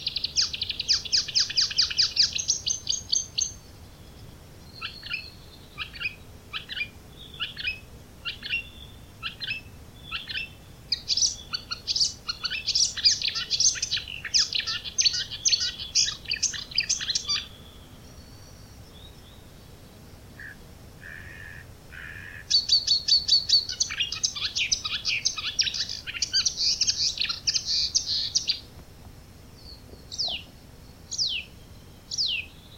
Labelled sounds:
Marsh Warbler (Acrocephalus palustris)
- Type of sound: song